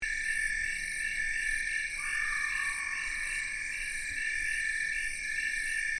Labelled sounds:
Black Dwarf Hornbill (Horizocerus hartlaubi)
- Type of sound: song
- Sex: male
- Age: adult
- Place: Lobeke National park, Gran Savanna camp, Cameroon
- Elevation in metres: 400
- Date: 2019-03-14 05:30
- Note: No seen , very close to the tent, from forest interior and canopy, sure. Recording distance was 15 meters or less